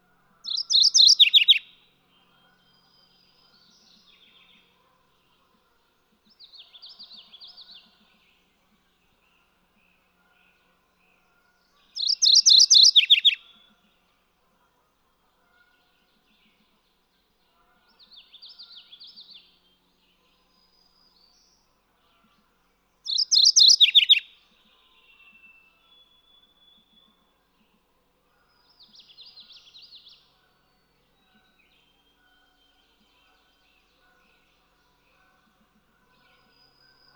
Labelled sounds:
Mourning Warbler (Geothlypis philadelphia)
- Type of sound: song